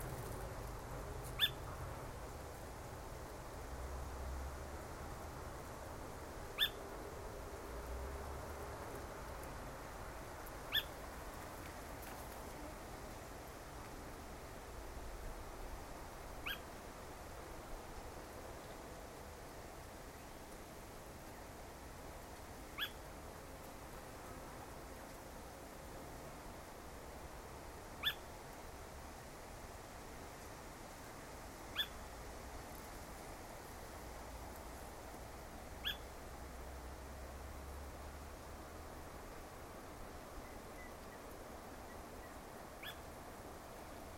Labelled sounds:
Unicolored Tapaculo (Scytalopus unicolor)
- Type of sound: call
- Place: KM158, just W of Abra El Gavilan, dpto. Cajamarca, Peru
- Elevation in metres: 3027
- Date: 2011-06-24 16:27
- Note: After playback. Distance to mic. 6m, seen prior to song at 4m. Different individual from natural recs